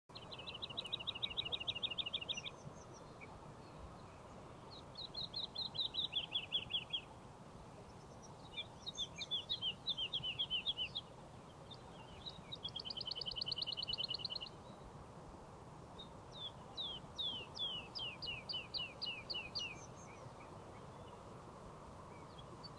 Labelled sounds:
Woodlark (Lullula arborea)
- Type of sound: song
- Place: Brandenburg (near Spreenhagen), Brandenburg, Germany
- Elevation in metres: 40
- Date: 2017-03-26 08:28